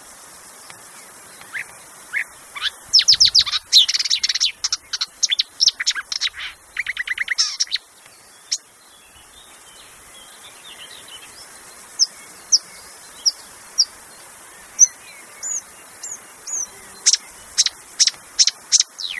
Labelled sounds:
Marsh Warbler (Acrocephalus palustris)
- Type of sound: song